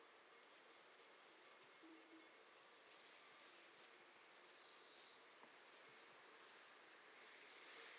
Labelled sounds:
Water Pipit (Anthus spinoletta)
- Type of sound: alarm call
- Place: Le Reposoir, Haute-Savoie, Auvergne-Rhône-Alpes, France
- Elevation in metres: 1800
- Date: 2020-06-06 17:00